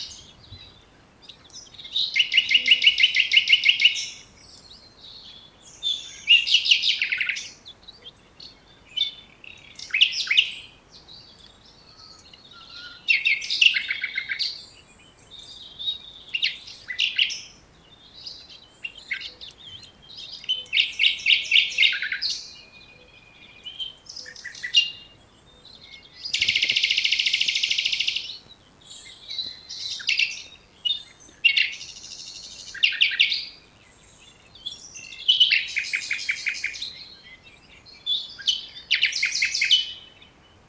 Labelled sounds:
Common Nightingale (Luscinia megarhynchos)
- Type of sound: song